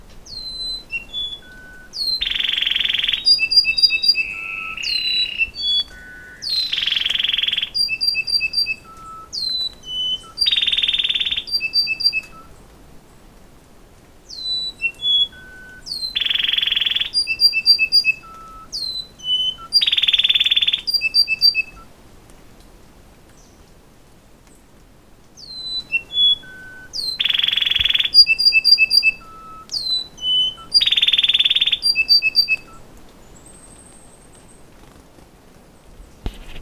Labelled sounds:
Chestnut-breasted Wren (Cyphorhinus thoracicus)
- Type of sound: song
- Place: ACP Abra Patricia-Alto Nieva, San Martín, Peru
- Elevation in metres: 2350
- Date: 2010-08-04 14:30